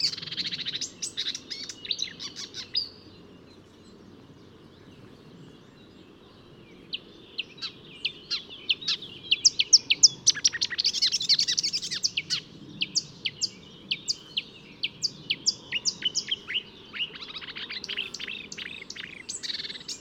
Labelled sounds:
Marsh Warbler (Acrocephalus palustris)
- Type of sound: song